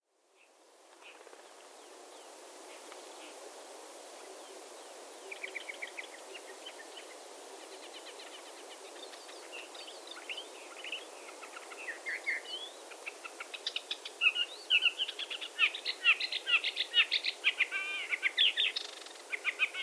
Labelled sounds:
Thick-billed Warbler (Arundinax aedon)
- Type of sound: song
- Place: Rechka Mishiha village at Baikal Ringing Station, Tankhoy, Irkutsk, Russian Federation
- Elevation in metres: 460
- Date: 2019-05-30 04:00